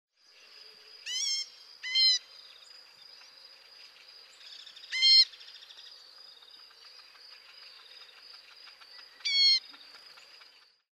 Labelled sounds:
Grey-backed Camaroptera (Camaroptera brevicaudata)
- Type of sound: call
- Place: Simbo resort, Lake Langano, Ethiopia
- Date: 2015-12-09 6:30